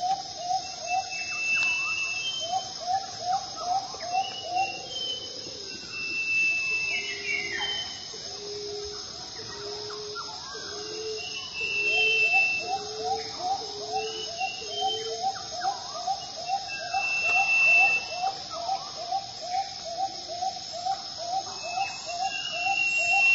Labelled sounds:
Amboyna Cuckoo-Dove (Macropygia amboinensis)
- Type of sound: song